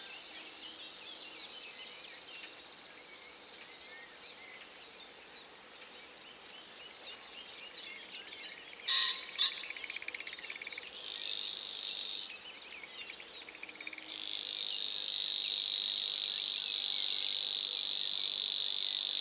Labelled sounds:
Savi's Warbler (Locustella luscinioides)